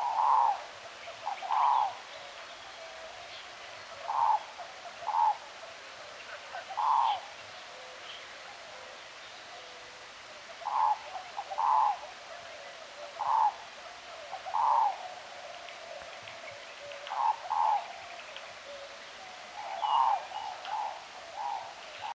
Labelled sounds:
Inca Dove (Columbina inca)
- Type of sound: call